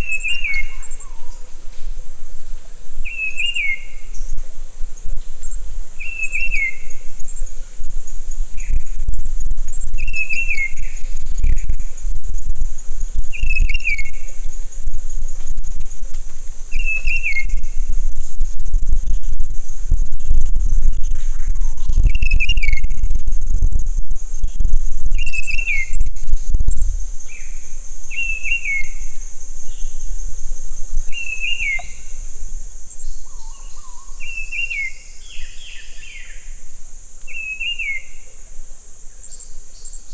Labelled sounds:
White-breasted Wood Wren (Henicorhina leucosticta)
- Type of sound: song